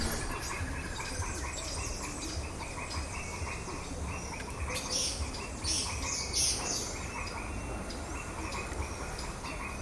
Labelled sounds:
Sulphury Flycatcher (Tyrannopsis sulphurea)
- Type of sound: call
- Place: Campos de Bragança, Para, Brazil
- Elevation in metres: 10
- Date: 2013-09-07 09:00